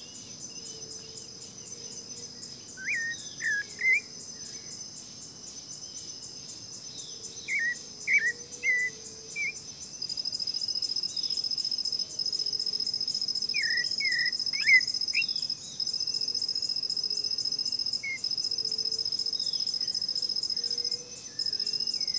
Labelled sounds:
Pale-breasted Thrush (Turdus leucomelas)
- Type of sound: dawn song